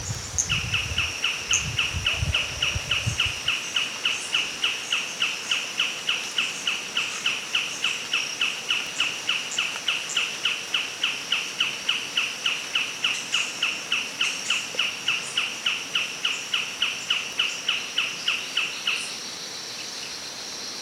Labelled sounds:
White-crowned Tapaculo (Scytalopus atratus)
- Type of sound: song
- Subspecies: nigricans
- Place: Campamento La Trampa, Tachira, Venezuela
- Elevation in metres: 1000
- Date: 2000-08-01 17:00
- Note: ID certainty 100%. (Archiv. tape 114 side B track 29 seq. C)